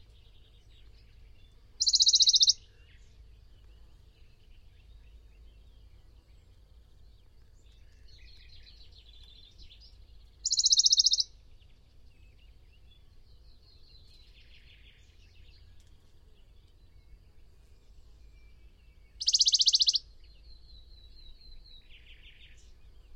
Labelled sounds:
Western Bonelli's Warbler (Phylloscopus bonelli)
- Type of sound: song